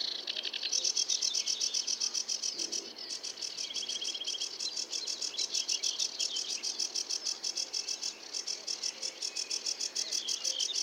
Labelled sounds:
Sedge Warbler (Acrocephalus schoenobaenus)
- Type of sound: song